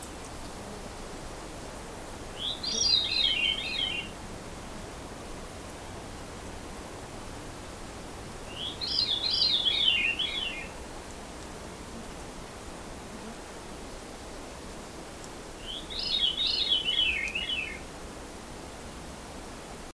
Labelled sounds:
Veery (Catharus fuscescens)